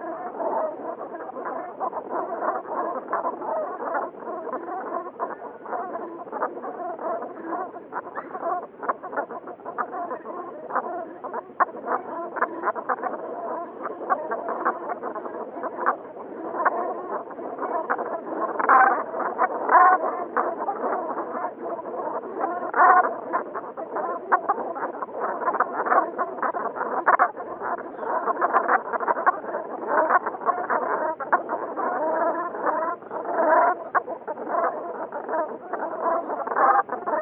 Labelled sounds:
Brant Goose (Branta bernicla)